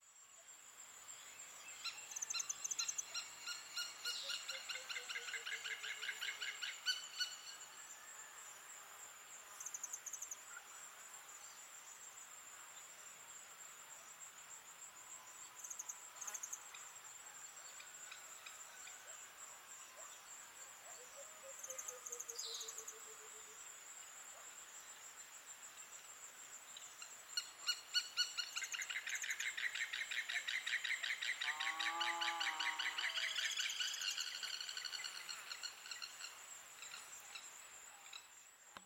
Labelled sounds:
Spur-winged Lapwing (Vanellus spinosus)
- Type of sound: call
- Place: Lac Rose, Rufisque, Senegal
- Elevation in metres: 2
- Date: 2015-08-10 07:45